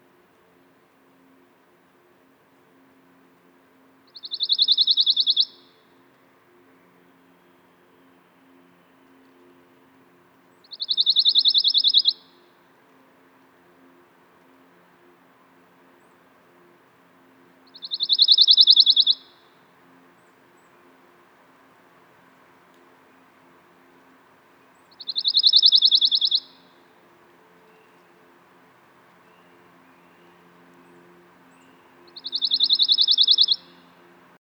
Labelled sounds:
Pine Warbler (Setophaga pinus)
- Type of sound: song